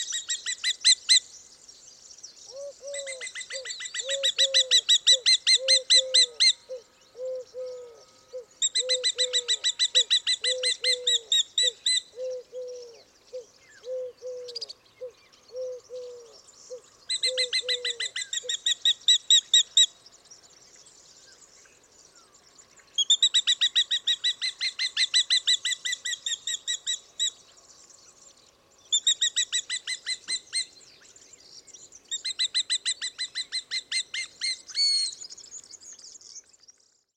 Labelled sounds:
Western Marsh Harrier (Circus aeruginosus)
- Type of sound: alarm call, call
- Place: Montoliu de Lleida, Lleida, Catalunya, Spain
- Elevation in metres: 160
- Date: 2019-12-06 15:30
- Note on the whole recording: A bird calling from a conifer sitting at the edge of a dump, where birds were quartering, presumably hunting for rodents feeding on the rubbish